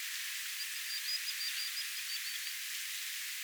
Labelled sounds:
Common Sandpiper (Actitis hypoleucos)
- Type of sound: call
- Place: Baikal Ringing Station, Tankhoy, Irkutsk, Russian Federation
- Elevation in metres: 440
- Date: 2018-05-23 16:19